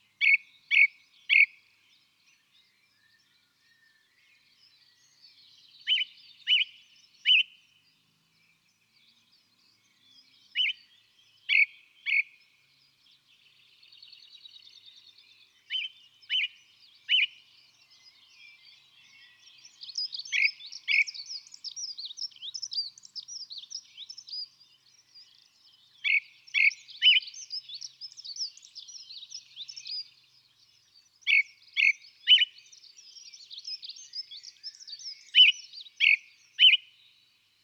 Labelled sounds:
Ring Ouzel (Turdus torquatus)